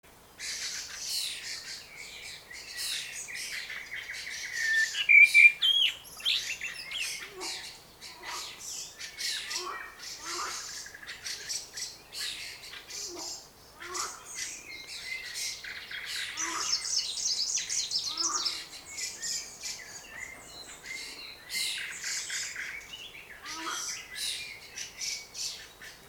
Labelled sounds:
Common Starling (Sturnus vulgaris)
- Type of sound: call
- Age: juvenile
- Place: Viktoriya, gorod Cheboksary, Chuvashia, Russian Federation
- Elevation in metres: 120
- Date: 2022-06-01 15:00